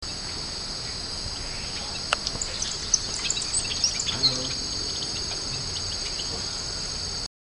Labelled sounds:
Golden-rumped Euphonia (Chlorophonia cyanocephala)
- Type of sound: song
- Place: Capela do Alto, SP, Brazil
- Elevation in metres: 581
- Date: 2009-05-19 17:00